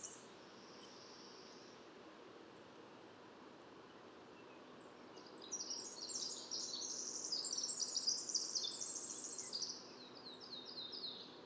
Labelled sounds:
Pacific Wren (Troglodytes pacificus)
- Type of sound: song